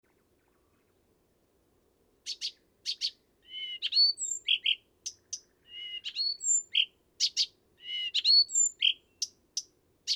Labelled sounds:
Blyth's Reed Warbler (Acrocephalus dumetorum)
- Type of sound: song
- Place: Björsäter, Mariestad Municipality, Västra Götalands län, Sweden
- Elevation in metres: 50
- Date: 2019-06-03 01:00
- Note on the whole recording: In bushes in a trench in the dark cloudy weather